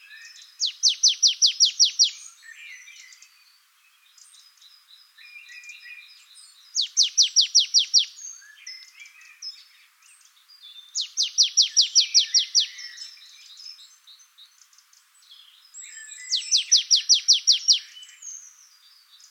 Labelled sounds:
Marsh Tit (Poecile palustris)
- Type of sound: song